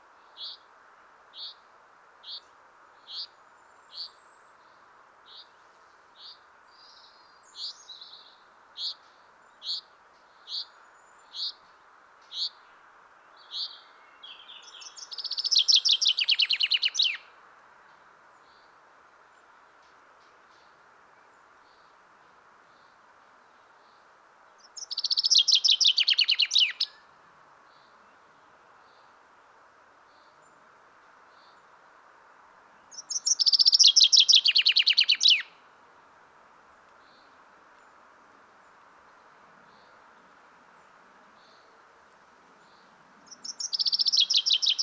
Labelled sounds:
Common Chaffinch (Fringilla coelebs)